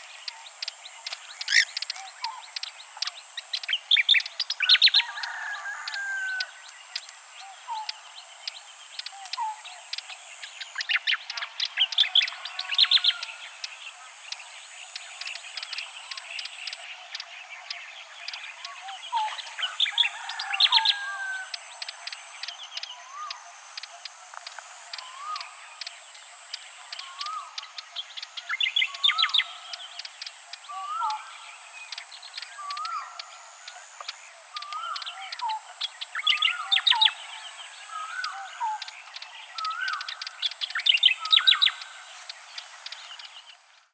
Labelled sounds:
Striated Grassbird (Megalurus palustris)
- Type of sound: song